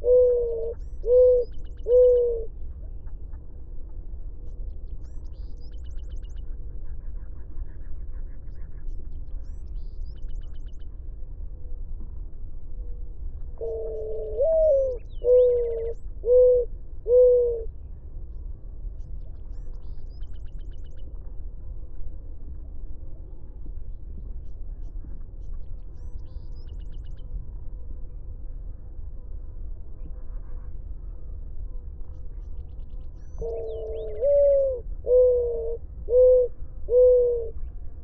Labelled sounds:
Mourning Dove (Zenaida macroura)
- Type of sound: song